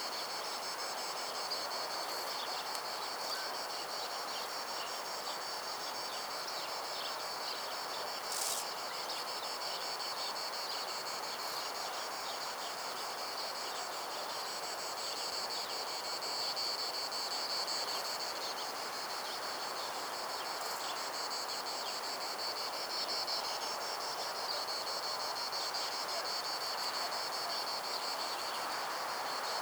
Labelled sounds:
Chorthippus jucundus
- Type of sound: calling song